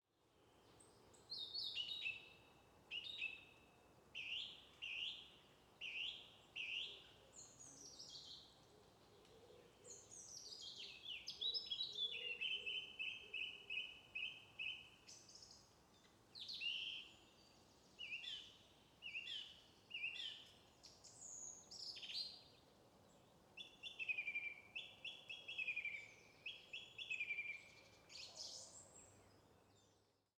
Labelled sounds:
Song Thrush (Turdus philomelos)
- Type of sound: song
- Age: adult
- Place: Chouzé-sur-Loire, Indre-et-Loire, Centre-Val de Loire, France
- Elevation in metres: 40
- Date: 2022-07-01 07:00